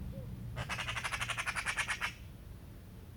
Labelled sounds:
Eurasian Magpie (Pica pica)
- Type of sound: call
- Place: Oosterend Terschelling, Terschelling, Friesland, Netherlands
- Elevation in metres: 0
- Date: 2015-09-20 10:00